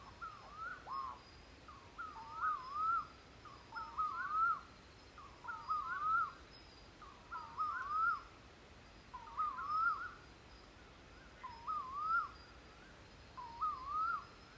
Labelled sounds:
Silky-tailed Nightjar (Antrostomus sericocaudatus)
- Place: Gaspar, State of Santa Catarina, Brazil
- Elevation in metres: 220
- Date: 2022-09-17 18:30
- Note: Áudio sem edições, gravado no inicio da noite